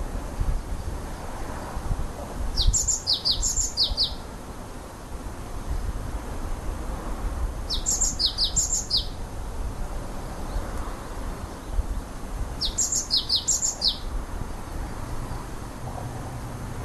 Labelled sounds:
Japanese Tit (Parus minor)
- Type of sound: song